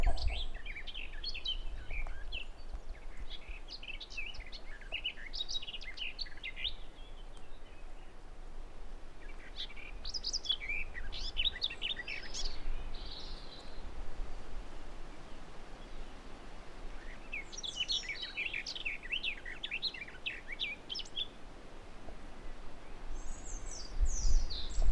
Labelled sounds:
Garden Warbler (Sylvia borin)
- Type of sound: song
- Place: Portlick, Ireland
- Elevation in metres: 40
- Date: 2021-05-22 09:30